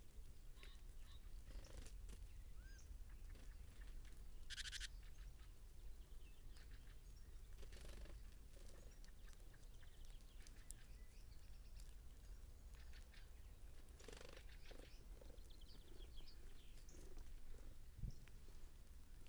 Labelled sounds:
Great Tit (Parus major)
- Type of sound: call
- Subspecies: newtoni
- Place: Ryedale District (near West Heslerton), North Yorkshire, England, United Kingdom
- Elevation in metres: 170
- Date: 2018-04-09 05:48